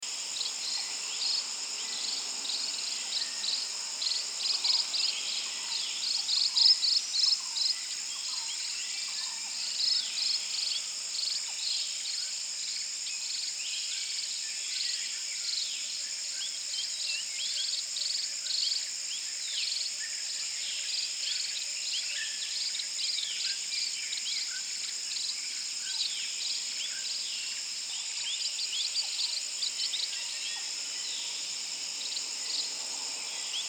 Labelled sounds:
White-bellied Munia (Lonchura leucogastra)
- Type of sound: call
- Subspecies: leucogastra
- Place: Bukit Fraser, border of Pahang and Selangor, Malaysia
- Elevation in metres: 1200
- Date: 2016-08-31 11:26